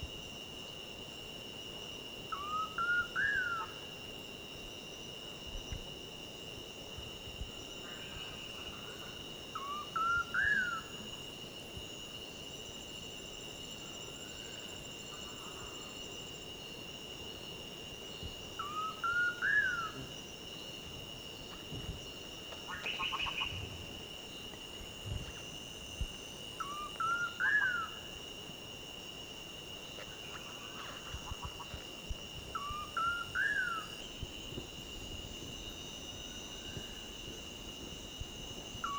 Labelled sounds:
Choco Poorwill (Nyctiphrynus rosenbergi)
- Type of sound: song